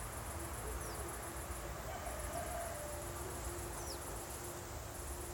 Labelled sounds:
Western Yellow Wagtail (Motacilla flava)
- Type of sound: flight call
- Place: Szczucin, Małopolskie, Poland
- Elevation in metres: 170
- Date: 2021-09-01 18:35